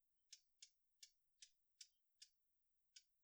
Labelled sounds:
Eurasian Blackcap (Sylvia atricapilla)
- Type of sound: call
- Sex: male
- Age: adult
- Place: Arrondissement de Grenoble (near Treffort), Isère, Auvergne-Rhône-Alpes, France
- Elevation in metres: 600
- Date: 2023-08-31 09:30